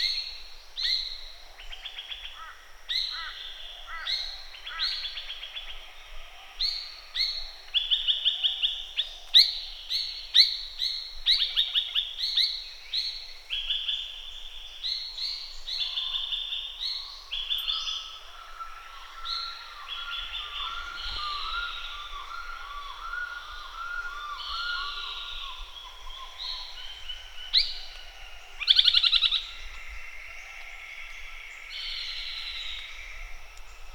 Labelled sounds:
Australian Logrunner (Orthonyx temminckii)
- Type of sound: call